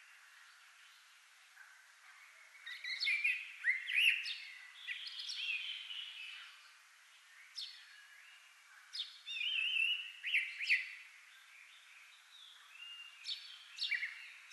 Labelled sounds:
Eurasian Tree Sparrow (Passer montanus)